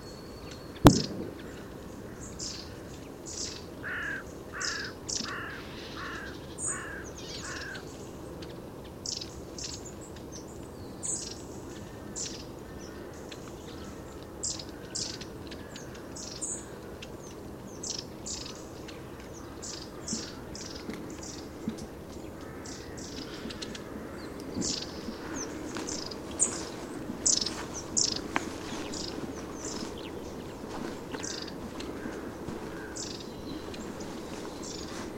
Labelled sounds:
Long-tailed Tit (Aegithalos caudatus)